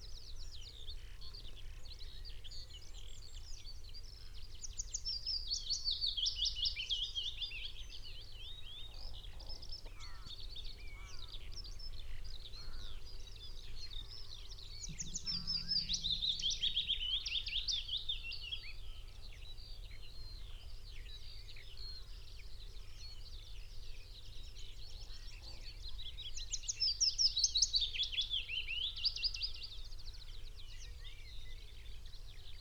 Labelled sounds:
Willow Warbler (Phylloscopus trochilus)
- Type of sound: song